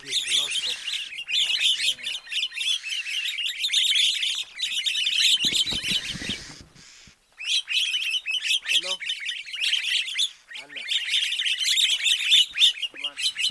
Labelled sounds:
Wattled Starling (Creatophora cinerea)
- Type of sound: call, hatchling or nestling
- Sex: female, male
- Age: adult, nestling
- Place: Aledeghi Wildlife Reserve - Hallaydeghe Asebot National Park, Ethiopia
- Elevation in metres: 800
- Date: 2019-10-23 09:00
- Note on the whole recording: Recording made with my ZOOM H5 HAndy recorder. High Pass Filter with Audacity applied. A tree full of nests and parents flying in with food to feed the young. I think most of the noise is from the babies in the nests as many of the adults had their bill full of food for their young